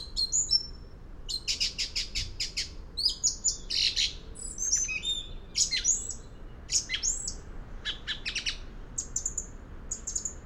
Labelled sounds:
Song Thrush (Turdus philomelos)
- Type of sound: song